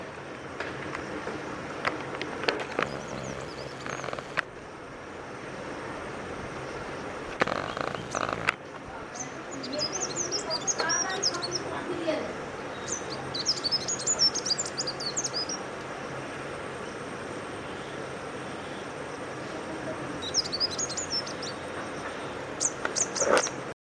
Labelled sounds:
Purple-rumped Sunbird (Leptocoma zeylonica)
- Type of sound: call
- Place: Bidhan Park, Durgapur, Bardhaman, West Bengal, India
- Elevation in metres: 80
- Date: 2013-06-21 4:44